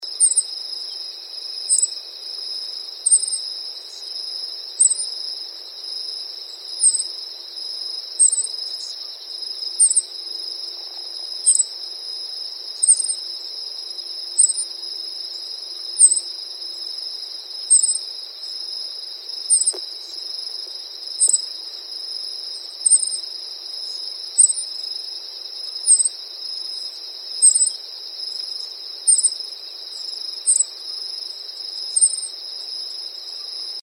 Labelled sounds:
Black-masked Finch (Coryphaspiza melanotis)
- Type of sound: call
- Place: Alto Paraíso de Goiás, GO, Brazil
- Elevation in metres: 1260
- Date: 2010-02-02 07:42